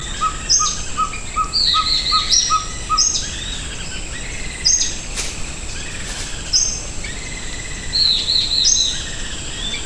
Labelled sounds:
Euler's Flycatcher (Lathrotriccus euleri)
- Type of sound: song
- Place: Hamburga, Riberalta, Bolivia
- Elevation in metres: 100
- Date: 2011-09-16
- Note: Not a great recording but uploaded as verification for what I believe is a first record for Bolivia